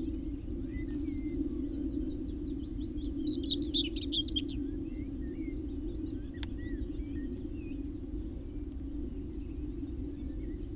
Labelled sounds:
Common Whitethroat (Curruca communis)